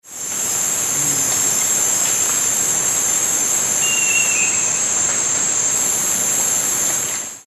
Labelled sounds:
Cinnamon Woodpecker (Celeus loricatus)
- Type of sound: song
- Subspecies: loricatus
- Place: Esmeraldas: right bank Rio Santiago, above Estero Pote 7 km E Playa de Oro, Ecuador
- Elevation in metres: 300
- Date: 1999-10-22 11:30